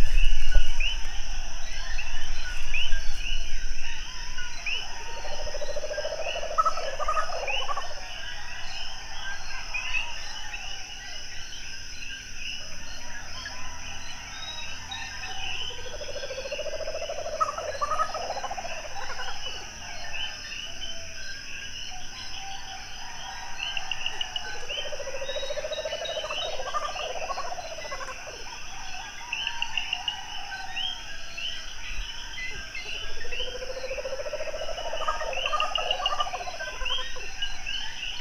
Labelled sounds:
Puerto Rican Owl (Gymnasio nudipes)
- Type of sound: song